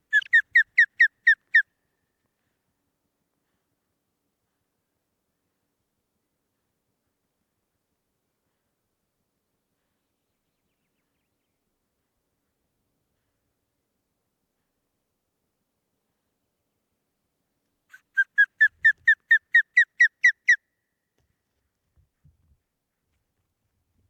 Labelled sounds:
Western Osprey (Pandion haliaetus)